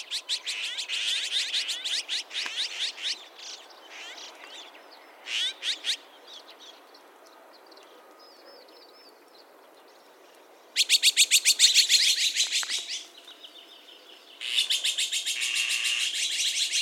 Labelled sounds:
Azure-winged Magpie (Cyanopica cyanus)
- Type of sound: call